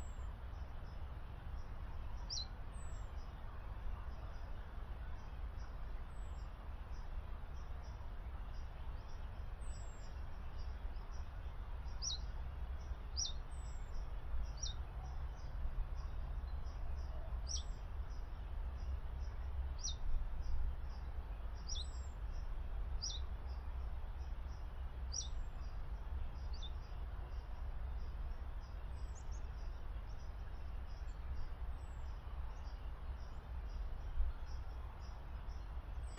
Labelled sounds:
Common Chiffchaff (Phylloscopus collybita)
- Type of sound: call